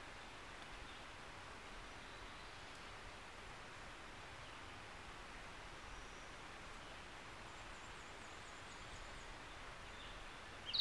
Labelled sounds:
Kentucky Warbler (Geothlypis formosa)
- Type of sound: song